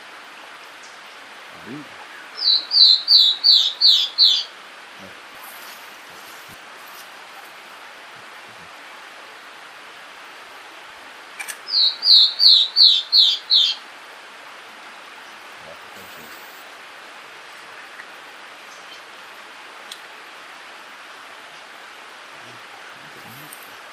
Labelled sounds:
Star-throated Antwren (Rhopias gularis)
- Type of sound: song
- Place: São Francisco do Sul, Estrada Eduardo Ledoux, Santa Catarina, Brazil
- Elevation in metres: 20
- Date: 2022-05-15 8:13